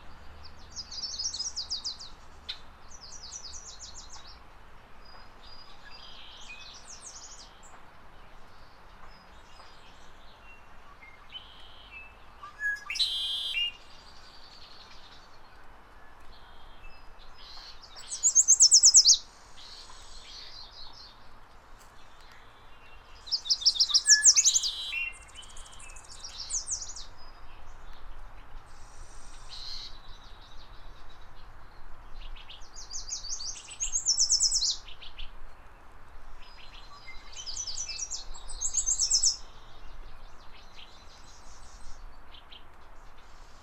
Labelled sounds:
American Yellow Warbler (Setophaga aestiva)